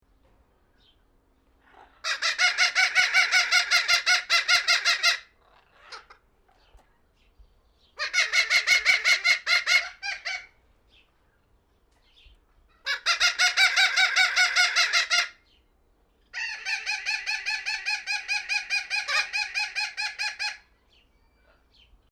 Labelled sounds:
Maroon-fronted Parrot (Rhynchopsitta terrisi)
- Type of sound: call
- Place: Africam Safari, Puebla, Mexico
- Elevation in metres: 1600
- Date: 2006-06-08 10:00
- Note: captive bird